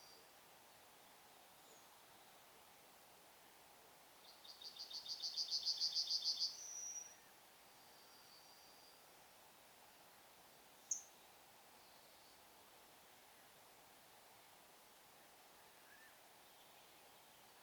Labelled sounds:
Yellowhammer (Emberiza citrinella)
- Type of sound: song